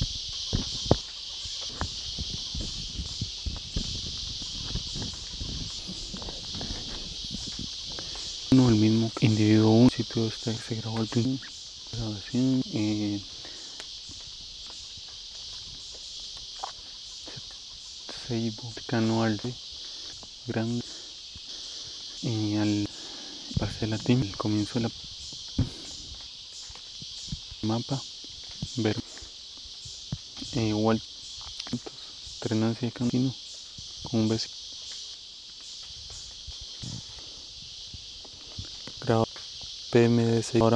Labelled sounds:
Long-billed Hermit (Phaethornis longirostris)
- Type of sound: song